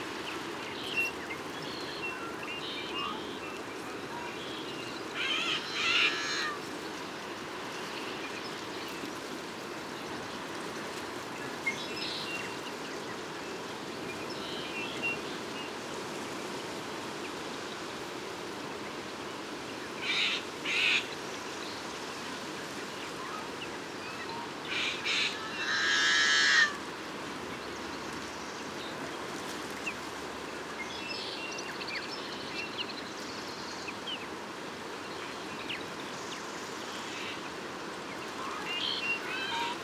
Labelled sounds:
Yellow-headed Blackbird (Xanthocephalus xanthocephalus)